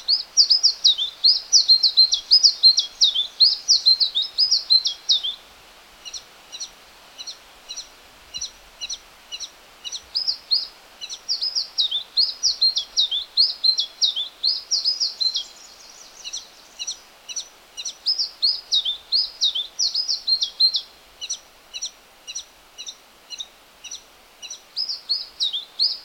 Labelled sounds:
Common Chiffchaff (Phylloscopus collybita)
- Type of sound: song